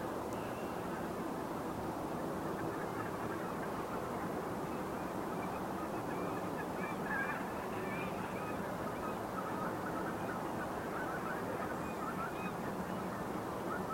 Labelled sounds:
Common Moorhen (Gallinula chloropus)